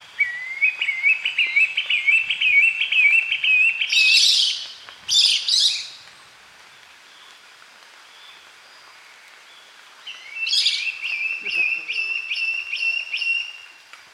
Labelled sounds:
Dusky Broadbill (Corydon sumatranus)
- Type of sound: call
- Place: Way Titias, Bukit Barisan Selatan NP, Lampung, Sumatra, Indonesia
- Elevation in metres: 1000
- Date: 2009-09-06
- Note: duet/group calls/song